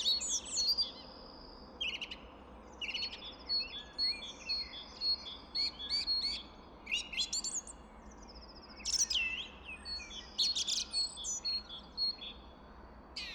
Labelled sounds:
Song Thrush (Turdus philomelos)
- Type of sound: song